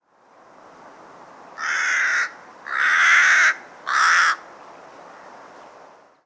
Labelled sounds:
Rook (Corvus frugilegus)
- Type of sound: call
- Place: Tartu, Tartu City, Tartu maakond, Estonia
- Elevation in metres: 70
- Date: 2020-09-07 06:00